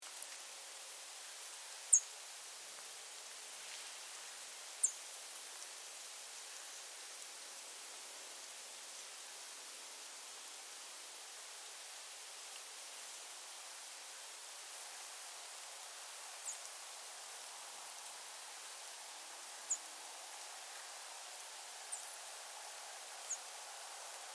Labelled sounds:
American Tree Sparrow (Spizelloides arborea)
- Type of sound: call
- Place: Dordt College Prairie, Sioux, Iowa, United States
- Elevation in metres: 440
- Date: 2012-12-24 11:30
- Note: Soft calls from wintering birds foraging in restored prairie habitat